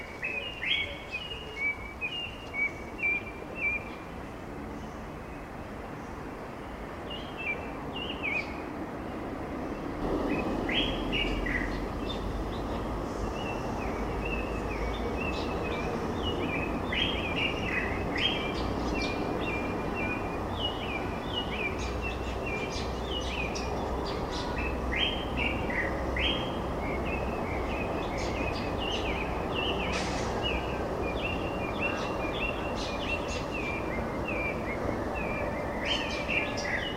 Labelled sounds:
African Thrush (Turdus pelios)
- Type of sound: song
- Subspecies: saturatus
- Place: Accra, Accra Metropolis, Greater Accra, Ghana
- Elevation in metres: 60
- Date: 2016-04-02 05:30
- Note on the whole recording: Singing pre-dawn at Erata Hotel